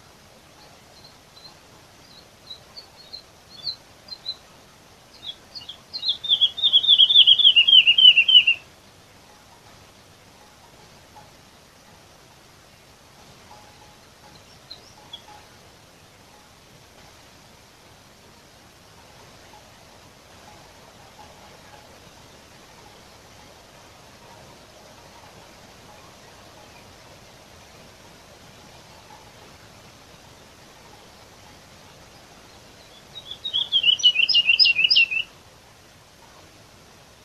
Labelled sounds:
Woodlark (Lullula arborea)
- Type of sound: song